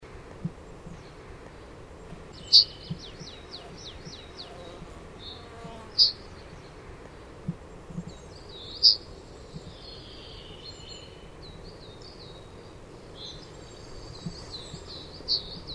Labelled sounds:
Yellowhammer (Emberiza citrinella)
- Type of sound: call
- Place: Bagolino, Provincia di Brescia, Lombardia, Italy
- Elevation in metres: 1500
- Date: 2018-05-06 11:57
- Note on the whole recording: On top of a Spruce